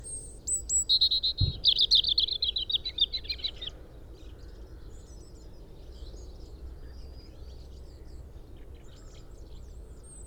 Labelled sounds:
European Robin (Erithacus rubecula)
- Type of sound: song
- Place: Ryedale District (near West Heslerton), North Yorkshire, England, United Kingdom
- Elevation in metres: 170
- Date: 2018-02-21 07:03